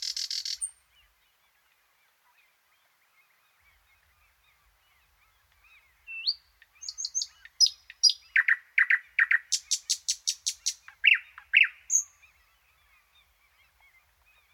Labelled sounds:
Thrush Nightingale (Luscinia luscinia)
- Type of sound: song